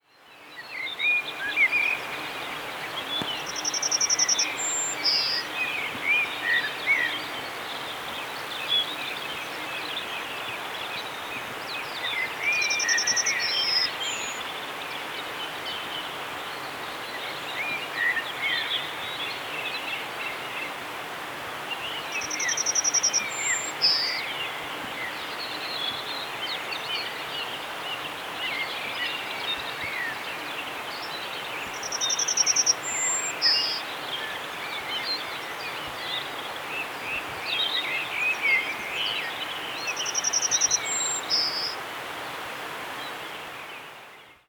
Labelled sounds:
Yellowhammer (Emberiza citrinella)
- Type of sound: song
- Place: La Jacetania (near Zuriza), Huesca, Aragón, Spain
- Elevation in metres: 1300
- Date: 2021-04-02 09:00